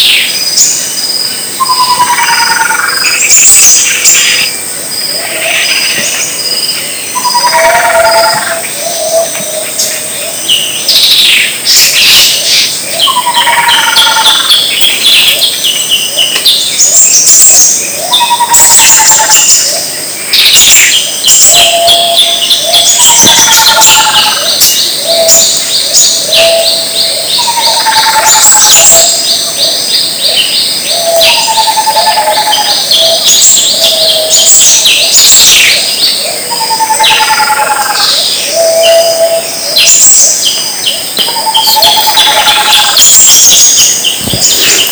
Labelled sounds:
Chestnut-winged Babbler (Cyanoderma erythropterum)
- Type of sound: song
- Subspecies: erythropterum
- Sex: female, male
- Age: adult
- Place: Ton Teng Waterfall Trail, Sri Phang Nga National Park, Thailand
- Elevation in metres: 70
- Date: 2024-03-06 07:00